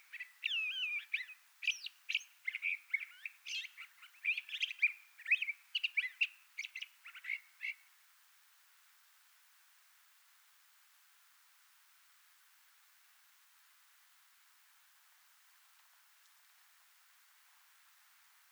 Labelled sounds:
Curve-billed Thrasher (Toxostoma curvirostre)